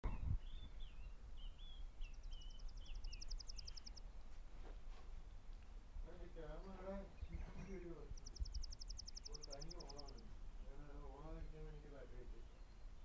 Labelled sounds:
Nilgiri Pipit (Anthus nilghiriensis)
- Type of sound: call
- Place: Chinna Kallar, Coimbatore, Tamil Nadu, India
- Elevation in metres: 1900
- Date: 2018-03-20 09:00